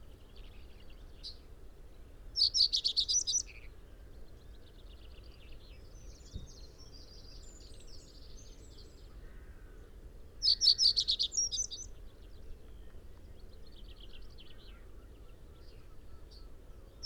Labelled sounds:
Common Reed Bunting (Emberiza schoeniclus)
- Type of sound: song